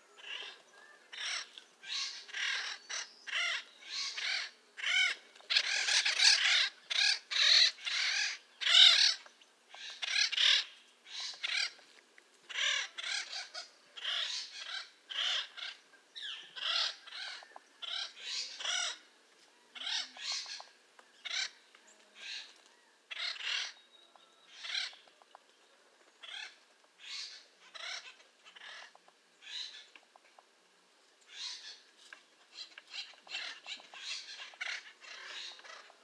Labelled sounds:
Acorn Woodpecker (Melanerpes formicivorus)
- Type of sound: call